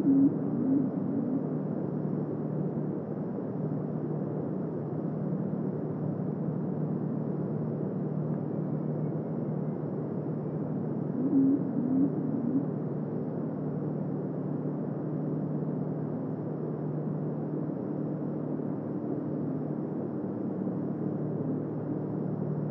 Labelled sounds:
Pink-bellied Imperial Pigeon (Ducula poliocephala)
- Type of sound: song